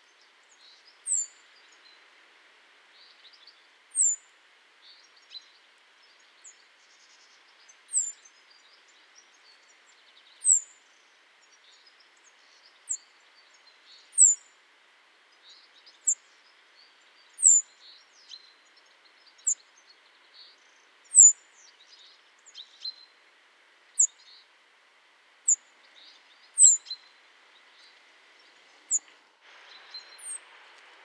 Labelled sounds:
Cirl Bunting (Emberiza cirlus)